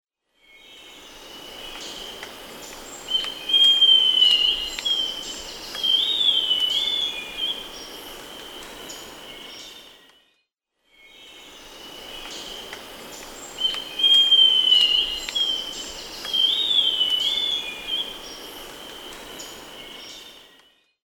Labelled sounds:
Foothill Schiffornis (Schiffornis aenea)
- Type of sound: song
- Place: Napo: 'Wildsumaco', 5 km NW of Guagua Sumaco, Ecuador
- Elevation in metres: 1550